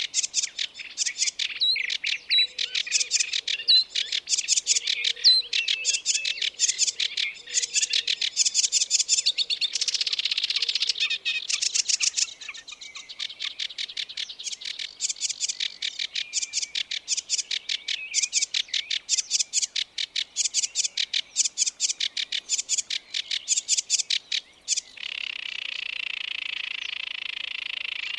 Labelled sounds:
Sedge Warbler (Acrocephalus schoenobaenus)
- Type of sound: song